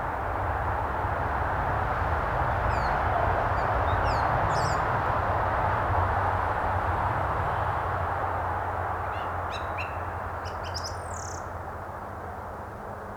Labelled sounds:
Song Thrush (Turdus philomelos)
- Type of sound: song